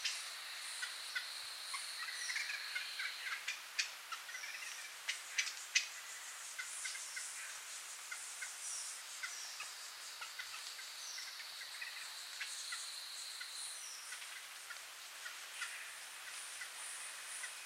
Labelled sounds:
Red-crowned Ant Tanager (Habia rubica)